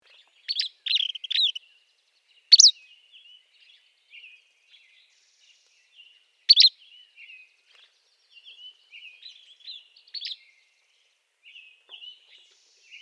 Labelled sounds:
Buff-breasted Flycatcher (Empidonax fulvifrons)
- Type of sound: call, song, agressive calls and song
- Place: Reef Campground, Carr Canyon, Cochise Co., Arizona, United States
- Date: 2009-05-21 05:30